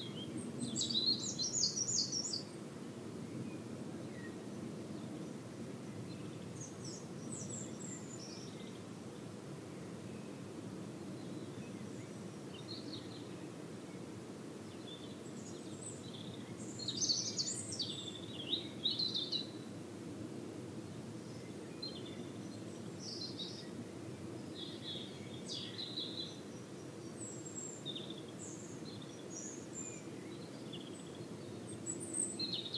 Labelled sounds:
European Robin (Erithacus rubecula)